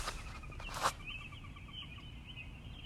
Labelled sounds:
Sora (Porzana carolina)
- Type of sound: call
- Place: Windsor, Essex County, Ontario, Canada
- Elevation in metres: 180
- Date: 2020-05-02 05:57